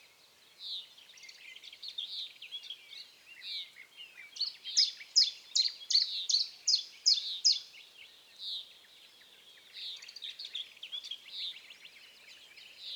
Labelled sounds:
Common Chiffchaff (Phylloscopus collybita)
- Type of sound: song